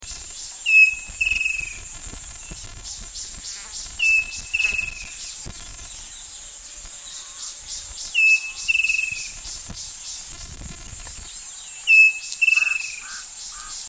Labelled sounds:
Striped Kingfisher (Halcyon chelicuti)
- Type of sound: song
- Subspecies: chelicuti
- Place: Antenna Road, 20km before Rundu on B8, Namibia
- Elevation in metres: 1200
- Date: 2009-11-19 10:00